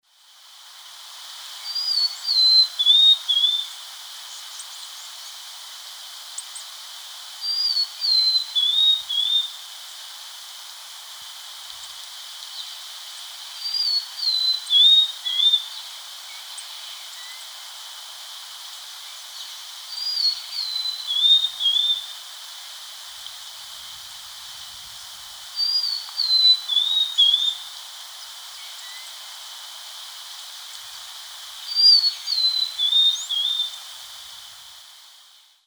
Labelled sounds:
Buff-breasted Mountain Tanager (Dubusia taeniata)
- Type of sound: song
- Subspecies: taeniata
- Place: Pichincha: 1.5 km NW Papallacta Pass, Ecuador
- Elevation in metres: 3700